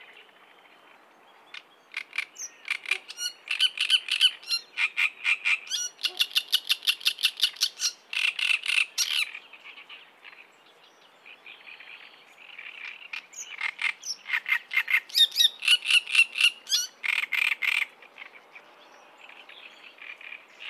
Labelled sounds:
Great Reed Warbler (Acrocephalus arundinaceus)
- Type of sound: song
- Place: Zvanichevo fishponds, Pazardzhik, Bulgaria
- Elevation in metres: 210
- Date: 2022-05-03 19:57